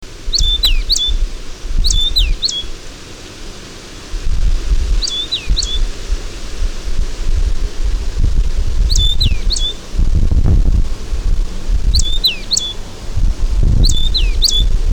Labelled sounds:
Yellow-bellied Tit (Pardaliparus venustulus)
- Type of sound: song
- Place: Xialongmen National Forest Reserve, Beijing, China